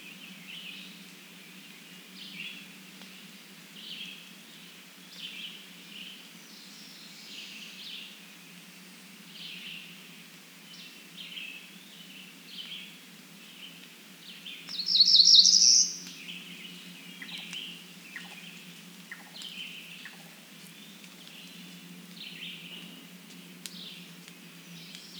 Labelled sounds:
Cerulean Warbler (Setophaga cerulea)
- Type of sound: song